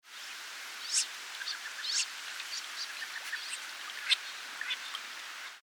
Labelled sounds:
Bernier's Teal (Anas bernieri)
- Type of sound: call
- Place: Ampitsopitsoka Delta, Mitsinjo, Mahajanga Province, Madagascar
- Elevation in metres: 0
- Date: 2019-08-19